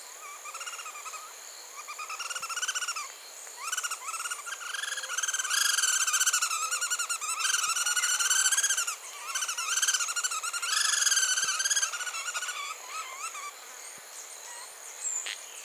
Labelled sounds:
Apical Flycatcher (Myiarchus apicalis)
- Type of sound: call